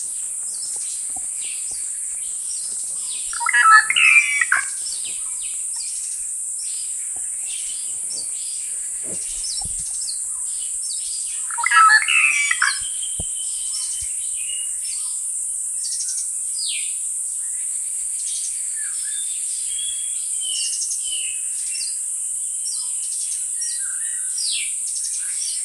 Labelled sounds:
Grey Treepie (Dendrocitta formosae)
- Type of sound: song
- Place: Doi Lang, Fang District, Chiang Mai, Thailand
- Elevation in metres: 1600
- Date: 2021-03-12 09:00